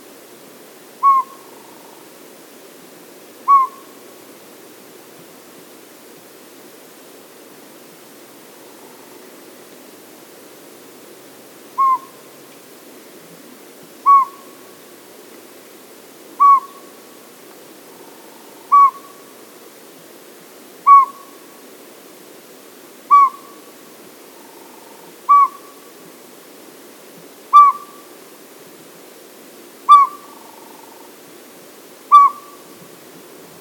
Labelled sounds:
Northern Pygmy Owl (Glaucidium californicum)
- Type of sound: call
- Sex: male
- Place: Winston Springs, San Gabriel Mountains, Los Angeles County, California, United States
- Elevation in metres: 2000
- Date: 2019-06-25 20:13
- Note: Recorded at a range of about 10 meters while the bird was perched in a Jeffrey pine. Habitat: open forest on a north-facing slope with white fir, Jeffrey pine, sugar pine, incense cedar, and canyon live oak. Equipment: Sony PCM-M10, Sennheiser ME62, and a Telinga 22 inch parabola hand-held. Edits: trimmed and normalized to -3 dB. A woodpecker drumming is also audible in the background